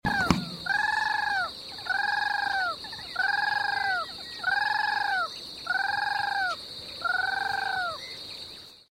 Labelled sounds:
Ash-throated Crake (Mustelirallus albicollis)
- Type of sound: song
- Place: Eldorado, Mato Grosso do Sul state, Brazil
- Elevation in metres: 340
- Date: 2008-12-16 06:30